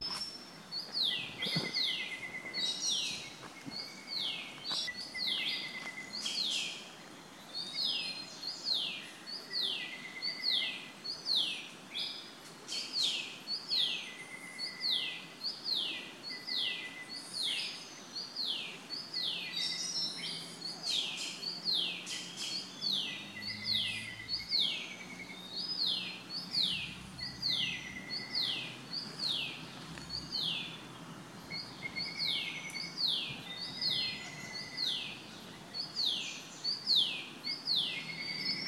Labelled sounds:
Buff-breasted Babbler (Pellorneum tickelli)
- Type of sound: song
- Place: Fraser's Hill, Pahang, Malaysia
- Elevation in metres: 1200
- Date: 2018-01-14 07:30